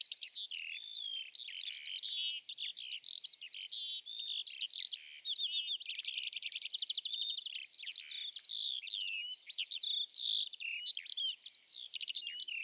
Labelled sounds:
Eurasian Skylark (Alauda arvensis)
- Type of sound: song